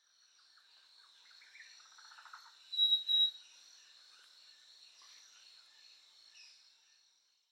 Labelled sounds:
Green Hylia (Hylia prasina)
- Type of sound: song
- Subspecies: prasina
- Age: juvenile
- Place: Forêt d'Ebogo, Nyong-et-So, Cameroon
- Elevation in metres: 650
- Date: 2015-10-18 09:00